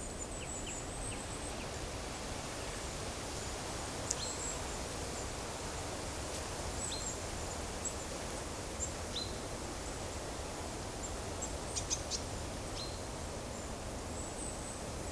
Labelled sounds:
Goldcrest (Regulus regulus)